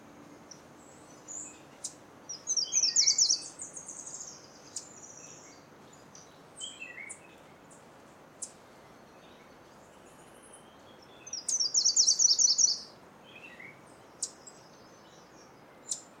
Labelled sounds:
Slate-throated Whitestart (Myioborus miniatus)
- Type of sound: song
- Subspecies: ballux
- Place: Pichincha: Mindo 1275 m, Ecuador
- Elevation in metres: 1300
- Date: 2023-08-09 12:30
- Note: sharp single notes may be call of this warbler--not known